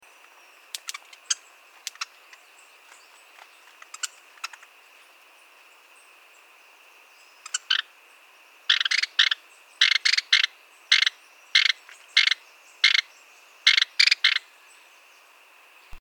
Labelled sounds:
Lulu's Tody-Flycatcher (Poecilotriccus luluae)
- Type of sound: call, song
- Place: Rio Chido Trail above La Florida, Amazonas, Peru
- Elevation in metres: 2800
- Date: 2009-12-17 08:30